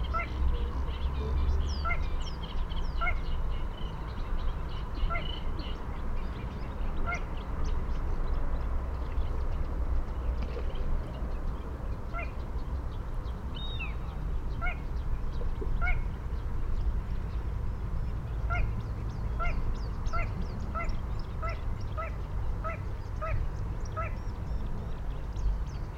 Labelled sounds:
Little Crake (Zapornia parva)
- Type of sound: song